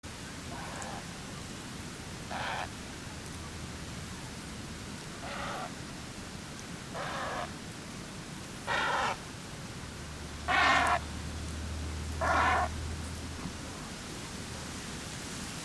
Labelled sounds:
Little Egret (Egretta garzetta)
- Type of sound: flight call
- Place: Priyutnoye, Priyutnenskiy rayon, Respublika Kalmykiya, Russian Federation
- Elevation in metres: 20
- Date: 2017-04-13 20:00